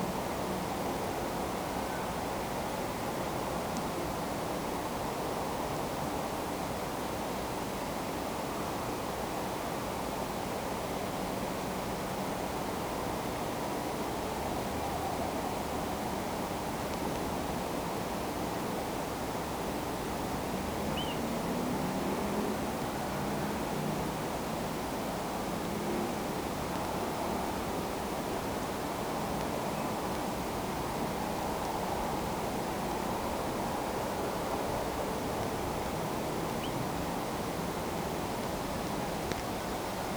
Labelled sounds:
Eurasian Oystercatcher (Haematopus ostralegus)
- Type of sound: nocturnal flight call